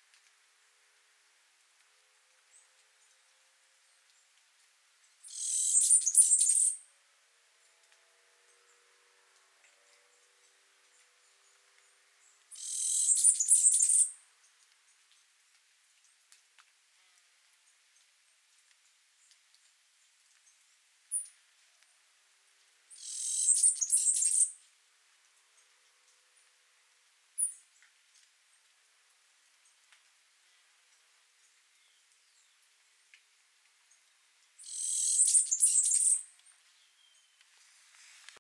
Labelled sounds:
Slaty Finch (Haplospiza rustica)
- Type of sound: song